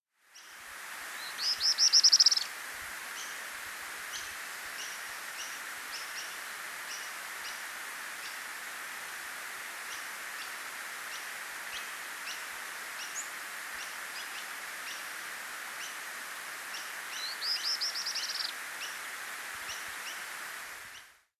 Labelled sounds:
Rusty-fronted Canastero (Asthenes ottonis)
- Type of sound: song
- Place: Peñas, Cuzco, Peru
- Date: 2009-08-01 13:00
- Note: ID certainty 100%. (Archiv. tape 547 side A track 146 seq. B)